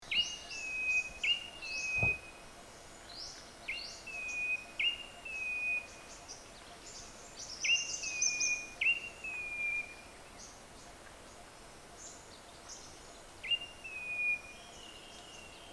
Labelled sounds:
White-eared Tailorbird (Orthotomus cinereiceps)
- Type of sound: song
- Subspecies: obscurior
- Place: Mindanao; Zamboanga, Intake, Philippines
- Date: 2009-12-07